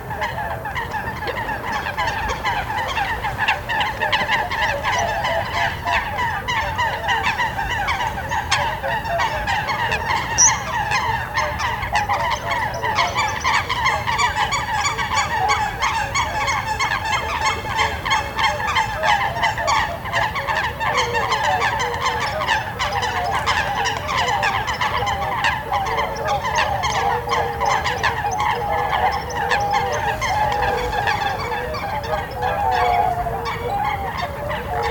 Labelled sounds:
Whooper Swan (Cygnus cygnus)
- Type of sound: call